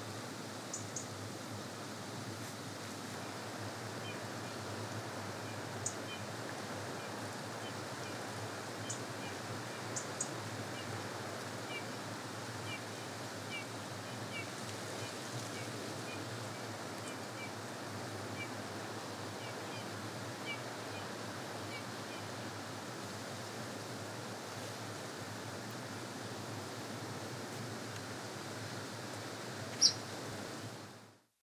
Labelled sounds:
Hume's Leaf Warbler (Phylloscopus humei)
- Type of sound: call